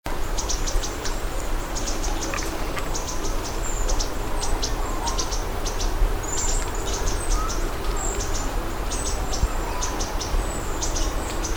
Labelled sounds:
Audubon's Warbler (Setophaga auduboni)
- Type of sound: call
- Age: nestling
- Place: Rocky Point Bird Observatory, Metchosin, Vancouver Island, BC, Canada
- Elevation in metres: 10
- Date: 2012-08-16 12:17
- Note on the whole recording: 2 fledglings begging from adult. Wilson's Warbler contact calls in background. Recorded on a Marantz PMD661 recorder using a Sennheiser ME66 microphone